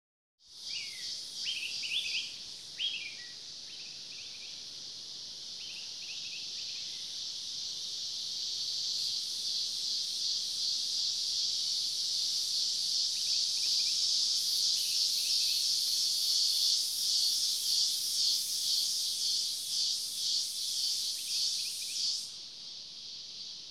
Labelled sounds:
Araripe Manakin (Antilophia bokermanni)
- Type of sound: song
- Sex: male
- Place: Sítio Cafundó, Missão Velha, Ceará, Brazil
- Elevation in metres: 800
- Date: 2018-12-12 13:30